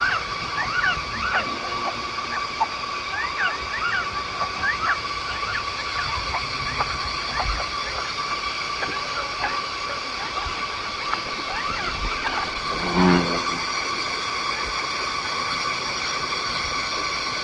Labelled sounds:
Grey Laughingthrush (Garrulax maesi)
- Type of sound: call
- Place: Tam Dao, Vietnam